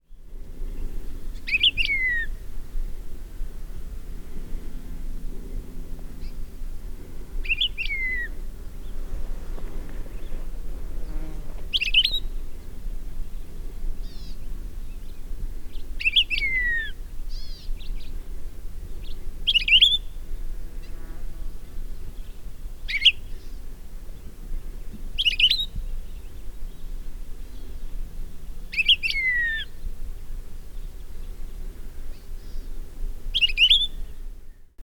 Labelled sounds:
Palila (Loxioides bailleui)
- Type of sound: song
- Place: Waimea, Hawaii, Hawaii, United States
- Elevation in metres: 2300
- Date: 2013-06-17 08:08
- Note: This is a clip from the longer, original recording; made stereo with fadein/fade out; typical open mamane forest; sex undetermined